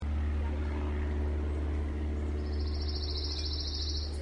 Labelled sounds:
Pine Warbler (Setophaga pinus)
- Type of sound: song
- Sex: male
- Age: adult
- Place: Lincoln, Middlesex County, Massachusetts, United States
- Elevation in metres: 60
- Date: 2019-07-06 15:30